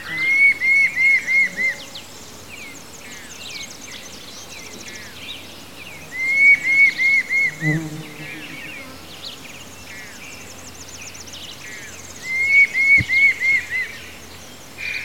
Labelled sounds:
Red-billed Scythebill (Campylorhamphus trochilirostris)
- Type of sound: song